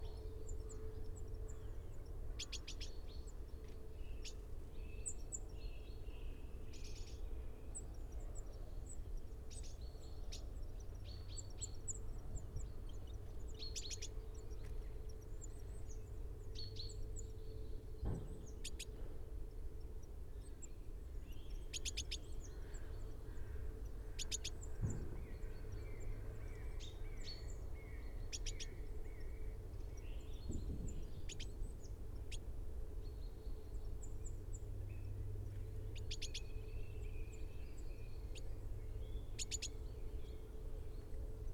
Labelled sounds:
Great Tit (Parus major)
- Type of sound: call
- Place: Ryedale District (near West Lutton), North Yorkshire, England, United Kingdom
- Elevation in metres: 100
- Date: 2017-02-14 07:36
- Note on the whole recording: Great tit calls ... not filtered ... parabolic ... background noise